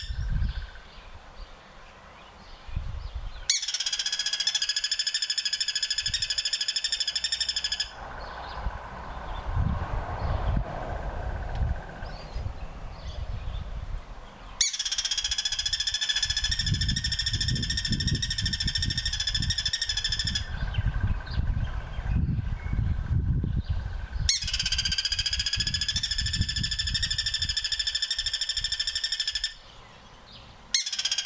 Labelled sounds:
Crested Barbet (Trachyphonus vaillantii)
- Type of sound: call